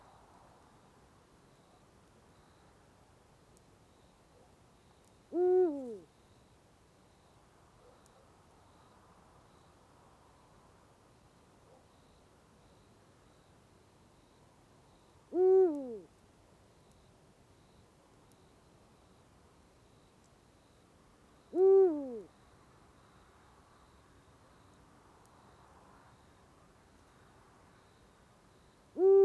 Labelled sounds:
Eurasian Eagle-Owl (Bubo bubo)
- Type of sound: song
- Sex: male
- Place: Le Crès, France
- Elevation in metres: 40
- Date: 2020-04-14 21:30
- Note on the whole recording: A male sings during almost ten minutes in a cultivated plain (wasteland, vineyards, cereals, almond orchards, vegetables) near the town. At the very end of the recording, you can hear the branch vibrating as it takes off !